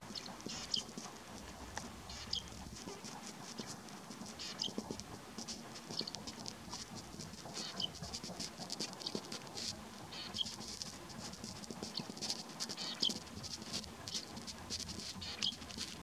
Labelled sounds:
Great Grey Shrike (Lanius excubitor)
- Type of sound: song
- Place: Djanet, Wilaya d'Illizi, Algeria
- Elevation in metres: 1000
- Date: 2018-12-08 13:44